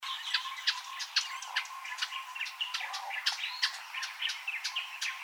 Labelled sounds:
Red-headed Bluebill (Spermophaga ruficapilla)
- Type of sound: call
- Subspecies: ruficapilla
- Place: Tinderet Forest, Kenya
- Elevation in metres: 2150
- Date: 2016-10-26 08:00